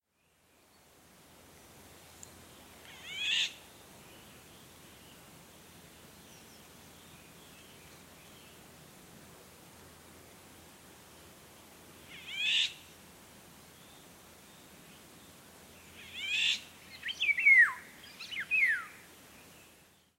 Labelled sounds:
Eurasian Golden Oriole (Oriolus oriolus)
- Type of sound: call, song
- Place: Järveküla, Tarvastu Parish, Viljandi County, Estonia
- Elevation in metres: 50
- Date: 2018-08-03 06:30